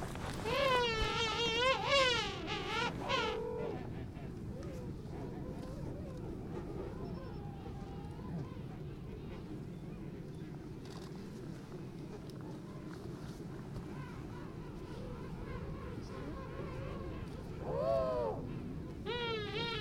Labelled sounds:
King Penguin (Aptenodytes patagonicus)
- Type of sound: song